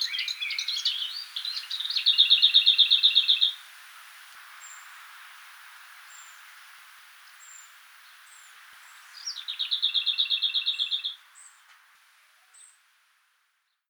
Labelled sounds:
Lesser Whitethroat (Curruca curruca)
- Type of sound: song